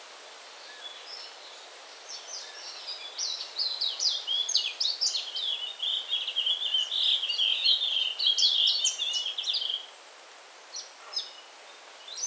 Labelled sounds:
Timor Blue Flycatcher (Cyornis hyacinthinus)
- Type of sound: song
- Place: Bolatena, Roti Island, Indonesia
- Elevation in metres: 20
- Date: 2013-12-15 16:12
- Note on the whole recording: Bird in subcanopy of degraded forest edging post-cultivated land HP 500Hz - 24db